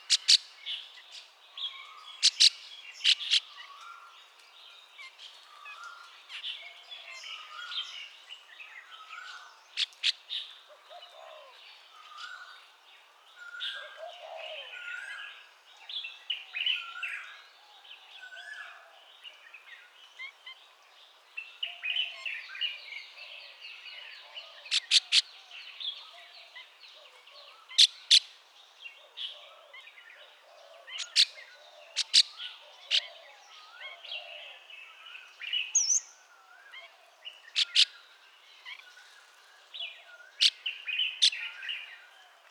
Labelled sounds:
White-shouldered Starling (Sturnia sinensis)
- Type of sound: call